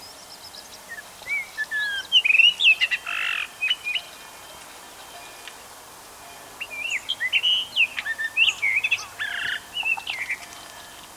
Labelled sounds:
Common Rock Thrush (Monticola saxatilis)
- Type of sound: song
- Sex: male
- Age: adult
- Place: Les Estables, Haute-Loire, Auvergne-Rhône-Alpes, France
- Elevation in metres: 1464
- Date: 2019-09-01 09:00